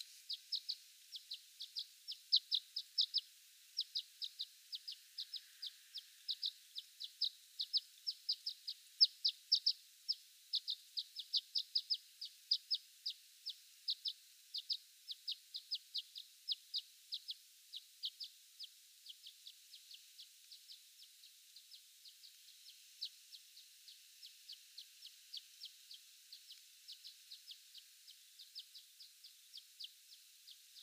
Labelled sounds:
Violet-green Swallow (Tachycineta thalassina)
- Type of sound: flight dawn song